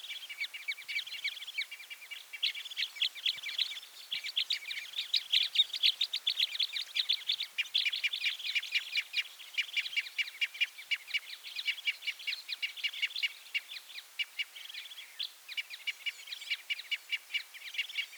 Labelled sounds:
Red Crossbill (Loxia curvirostra)
- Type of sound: alarm call, call, flight call
- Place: Bellefontaine, Jura, Bourgogne-Franche-Comté, France
- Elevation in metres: 1200
- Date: 2021-01-01 08:00